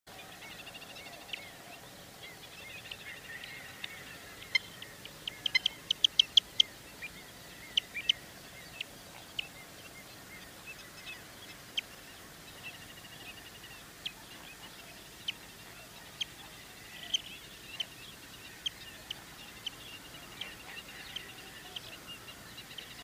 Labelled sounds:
Black-winged Stilt (Himantopus himantopus)
- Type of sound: begging call, call
- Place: salinas de bonanza, sanlúcar de barrameda, cádiz, andalucía, Spain
- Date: 2016-08-07